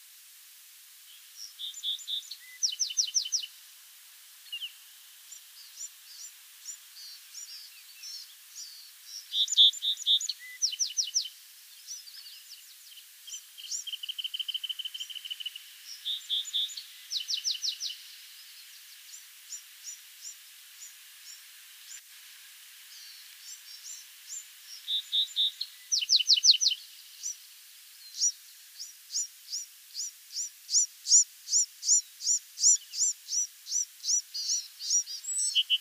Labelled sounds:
Bewick's Wren (Thryomanes bewickii)
- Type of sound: song